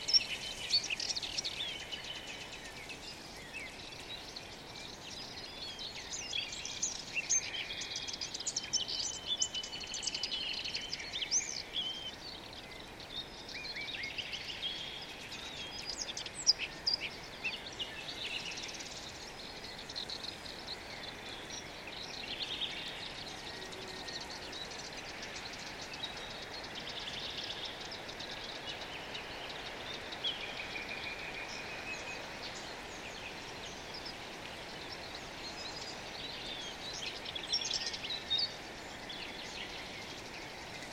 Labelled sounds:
Eastern Subalpine Warbler (Curruca cantillans)
- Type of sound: song